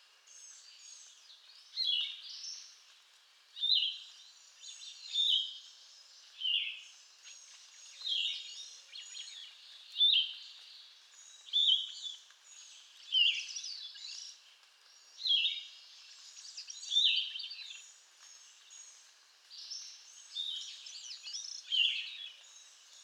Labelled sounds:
Yellow-throated Vireo (Vireo flavifrons)
- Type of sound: song